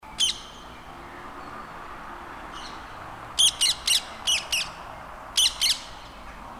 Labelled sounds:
Rose-ringed Parakeet (Psittacula krameri)
- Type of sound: call
- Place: Hanenburglaan, Den Haag, Zuid-Holland, Netherlands
- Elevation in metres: 0
- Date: 2009-06-02 21:10
- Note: One individual flying off from top of tree, where it had been foraging and resting for quite a while